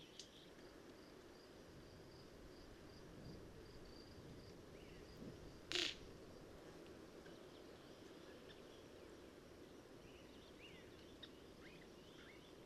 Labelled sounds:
Greater Roadrunner (Geococcyx californianus)